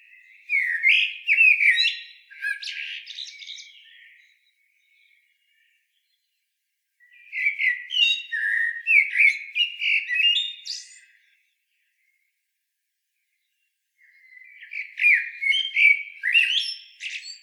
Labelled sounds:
Common Blackbird (Turdus merula)
- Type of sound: song